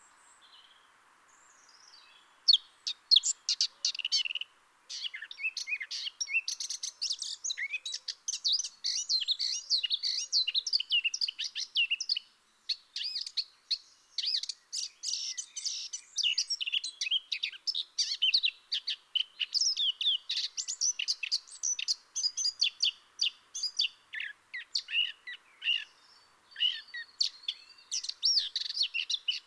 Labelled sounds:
Eurasian Blackcap (Sylvia atricapilla)
- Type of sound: song